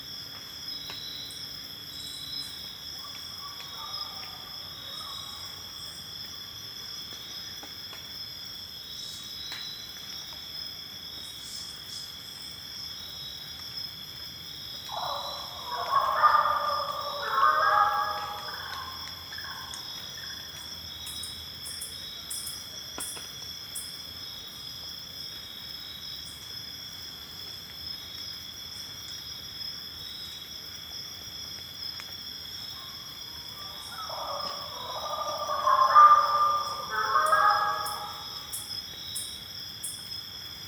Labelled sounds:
Orange-footed Scrubfowl (Megapodius reinwardt)
- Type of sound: song